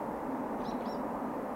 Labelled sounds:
Fieldfare (Turdus pilaris)
- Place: Great Britain (near Severn Beach), South Gloucestershire, England, United Kingdom
- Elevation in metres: 0
- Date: 2020-10-14 20:15
- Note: No modifications, Tascam DR05x